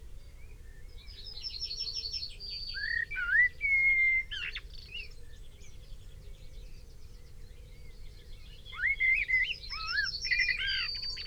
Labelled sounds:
Common Blackbird (Turdus merula)
- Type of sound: song